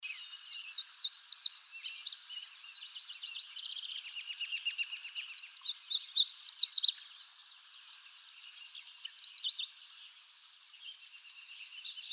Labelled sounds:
American Yellow Warbler (Setophaga aestiva)
- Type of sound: dawn song
- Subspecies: morcomi
- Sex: male
- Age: adult
- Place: Lower Penstemon CG, South Hills, Idaho, United States
- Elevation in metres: 2000
- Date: 2018-06-14 04:48
- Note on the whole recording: song at dawn from 2-3m willows, with some call series between songs